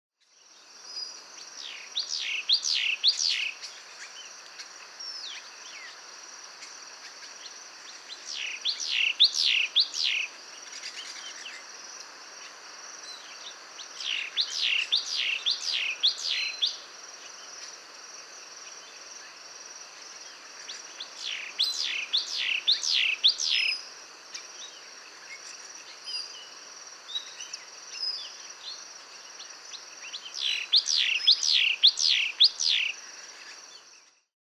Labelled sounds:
Rufous-bellied Tit (Melaniparus rufiventris)